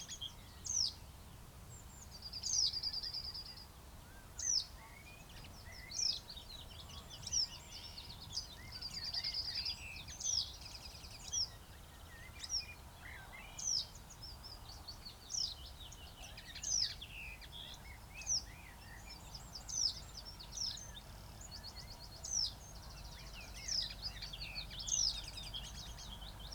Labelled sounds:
Western Yellow Wagtail (Motacilla flava)